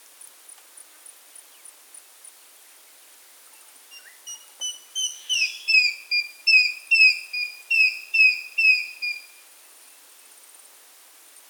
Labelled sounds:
African Grey Hornbill (Lophoceros nasutus)
- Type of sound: song